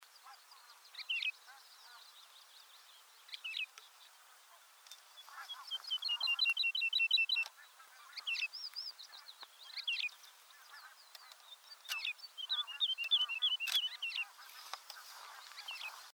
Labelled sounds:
Woodlark (Lullula arborea)
- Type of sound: call, song
- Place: Virtsu, Estonia
- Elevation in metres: 20
- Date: 2018-05-08 09:00